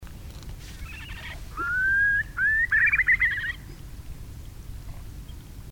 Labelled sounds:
Eurasian Curlew (Numenius arquata)
- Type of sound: call
- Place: Jamnagar, Gujarat, India
- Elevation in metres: 0
- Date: 2013-02-12 19:00